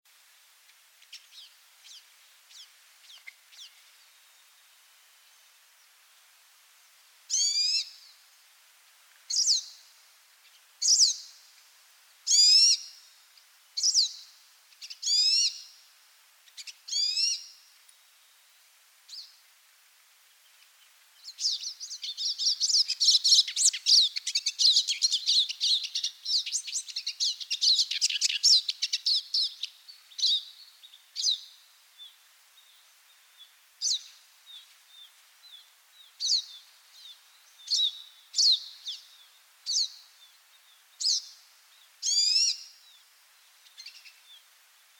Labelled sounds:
Pine Siskin (Spinus pinus)
- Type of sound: call, flight song, song
- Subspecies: macropterus
- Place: La Corona Arriba, Sierra San Pedro Martir, Baja California, Mexico
- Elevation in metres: 2300
- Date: 2001-06-15 07:35
- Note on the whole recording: main song given in flight, with much vocal appropriation